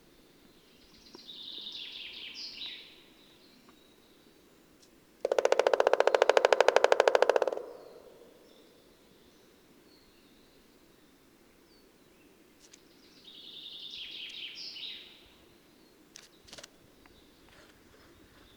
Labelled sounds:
Eurasian Three-toed Woodpecker (Picoides tridactylus)